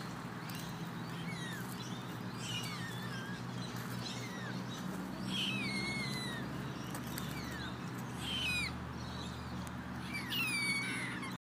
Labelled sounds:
Dusky Moorhen (Gallinula tenebrosa)